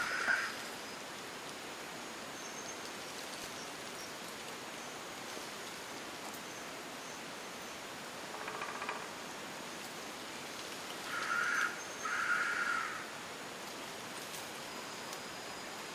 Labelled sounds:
Golden-green Woodpecker (Piculus chrysochloros)